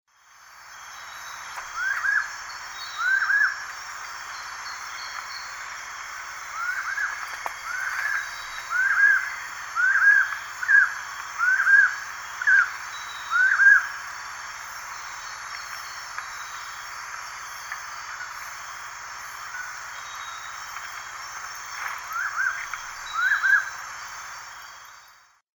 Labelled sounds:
Collared Puffbird (Bucco capensis)
- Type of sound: song
- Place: Sucumbíos: 'Sacha Lodge', n bank Río Napo, Ecuador
- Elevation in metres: 220